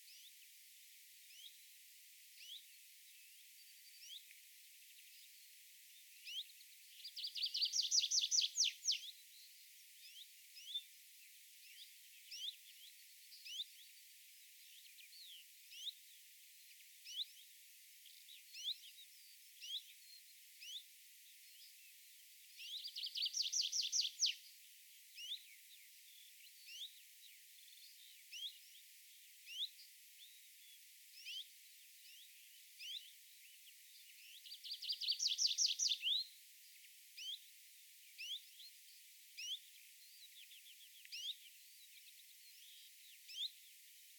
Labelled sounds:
Tree Pipit (Anthus trivialis)